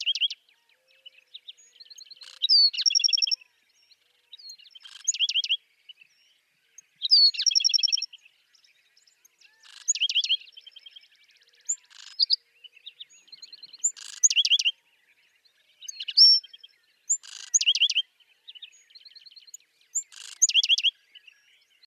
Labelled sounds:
Black-throated Sparrow (Amphispiza bilineata)
- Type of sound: dawn song